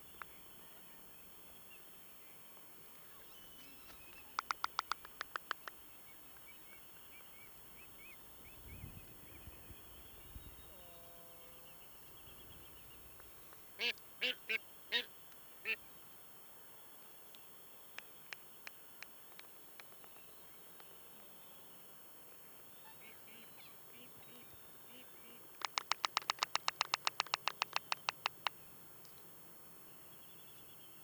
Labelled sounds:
Black-footed Albatross (Phoebastria nigripes)